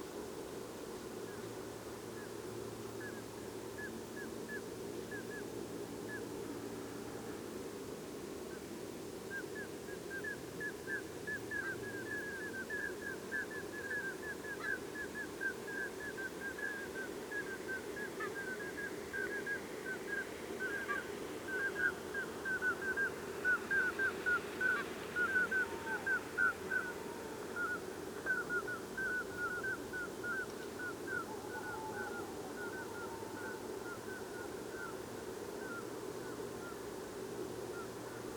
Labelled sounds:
Common Scoter (Melanitta nigra)
- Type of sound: call, flight call, nocturnal flight call
- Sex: female, male
- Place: Belz, Morbihan, Bretagne, France
- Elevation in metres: 10
- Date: 2019-10-02 23:00